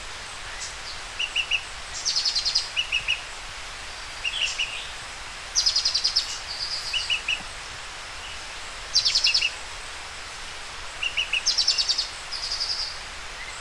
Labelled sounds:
Streak-capped Antwren (Terenura maculata)
- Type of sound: call